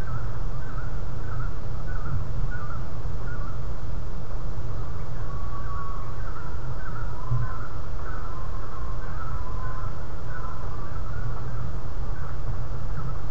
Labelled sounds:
Black Tinamou (Tinamus osgoodi)
- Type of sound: song